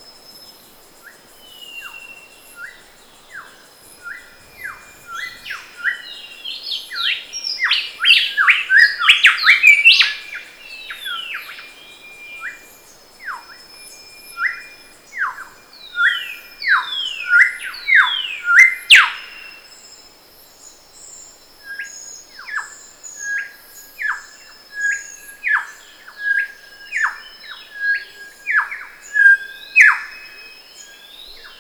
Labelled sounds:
Oriole Whistler (Pachycephala orioloides)
- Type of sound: song